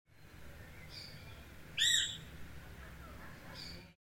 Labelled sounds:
Golden-olive Woodpecker (Colaptes rubiginosus)
- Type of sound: call
- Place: Mejicanos, San Salvador, San Salvador, El Salvador
- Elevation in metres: 750
- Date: 2013-07-13
- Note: Amplified recording. Recorded at San Ramón, Mejicanos